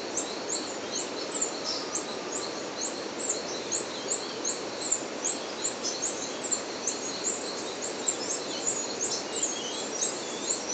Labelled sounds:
Grey-chinned Hermit (Phaethornis griseogularis)
- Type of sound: song